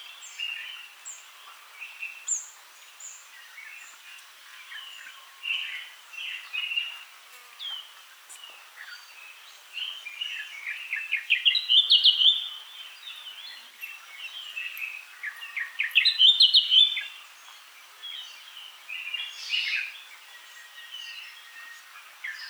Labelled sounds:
Black-and-white Shrike-flycatcher (Bias musicus)